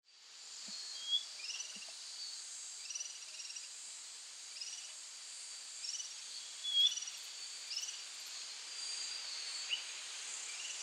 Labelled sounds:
Western Black-headed Batis (Batis erlangeri)
- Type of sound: song
- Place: Bugungu Airstrip, Murchinson Falls National Park, Uganda
- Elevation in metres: 750
- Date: 2015-03-10 16:56